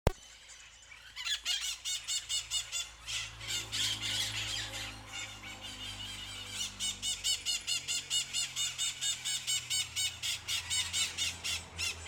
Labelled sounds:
Finsch's Parakeet (Psittacara finschi)
- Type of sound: call
- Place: Wilson Botanical Garden, Las Cruces, Puntaneras, Costa Rica
- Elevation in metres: 1000
- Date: 2019-03-04 17:00